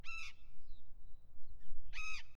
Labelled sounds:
Burrowing Parrot (Cyanoliseus patagonus)
- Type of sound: call, flight call
- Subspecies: patagonus
- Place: Bahía Blanca, Bahía Blanca, Buenos Aires Province, Argentina
- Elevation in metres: 60
- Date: 2014-01-17 07:00
- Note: Short extract of a long recording. No effects applied. No time modifications